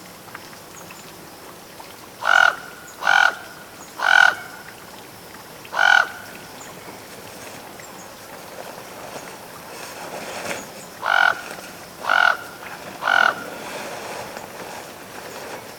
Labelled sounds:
White-necked Raven (Corvus albicollis)
- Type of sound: call